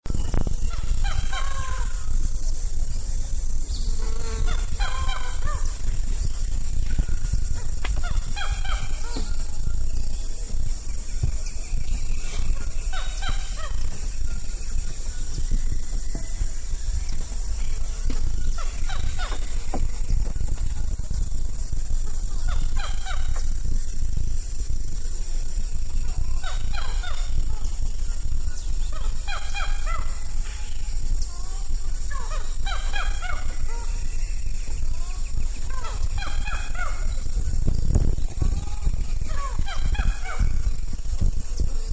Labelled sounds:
Lined Forest Falcon (Micrastur gilvicollis)
- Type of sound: song
- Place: Explornapo Lodge, Napo River, Loreto, Peru
- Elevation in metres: 200
- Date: 2005-12-17 9:00
- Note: After playback of its own call